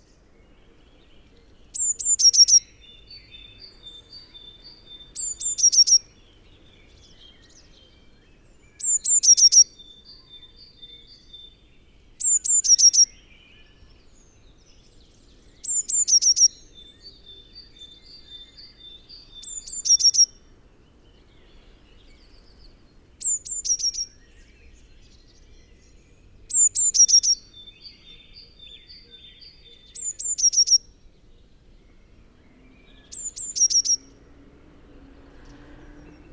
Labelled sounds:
Eurasian Blue Tit (Cyanistes caeruleus)
- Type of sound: song